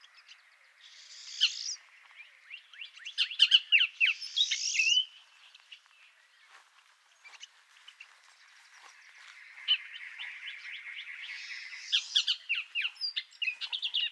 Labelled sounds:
Bullock's Oriole (Icterus bullockii)